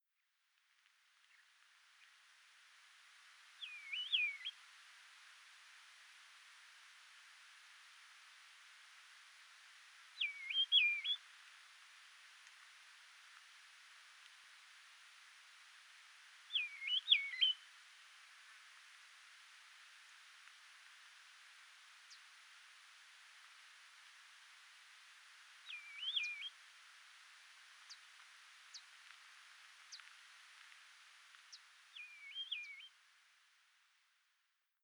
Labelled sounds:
White-crowned Wheatear (Oenanthe leucopyga)
- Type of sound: song
- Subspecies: ernesti
- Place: Har Hanegev Hadromi (near Eilat), Be'er Sheva, South District, Israel
- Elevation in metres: 200
- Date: 2019-02-02 08:34